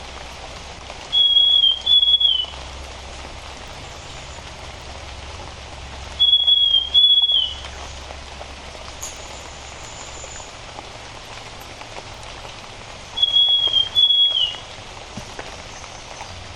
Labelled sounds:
Grey-headed Babbler (Stachyris poliocephala)